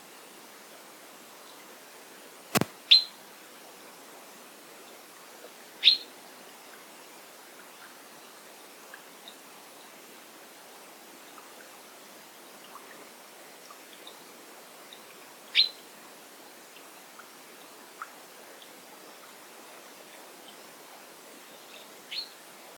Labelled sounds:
Common Chaffinch (Fringilla coelebs)
- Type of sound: call